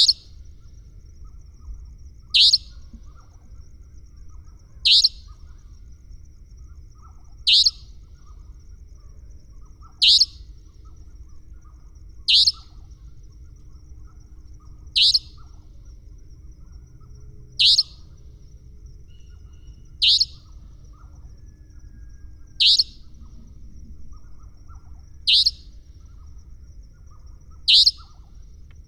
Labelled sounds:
Savanna Nightjar (Caprimulgus affinis)